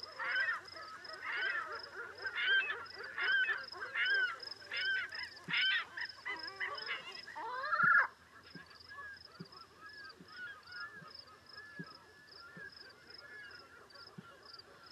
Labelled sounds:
California Gull (Larus californicus)
- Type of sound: call